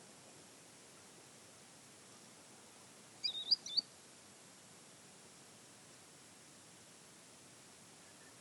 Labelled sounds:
Green Sandpiper (Tringa ochropus)
- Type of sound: nocturnal flight call
- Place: Ballycotton, County Cork, Ireland
- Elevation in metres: 0
- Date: 2022-08-24 02:00